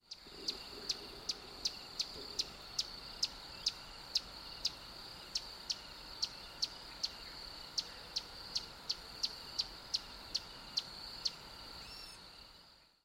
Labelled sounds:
Tawny-flanked Prinia (Prinia subflava)
- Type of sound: call
- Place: Bushbuckridge (near Sabie Park), Ehlanzeni, Mpumalanga, South Africa
- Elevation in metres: 320
- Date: 2017-03-28 08:30
- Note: Calling from tall riverside reeds below hide at picnic site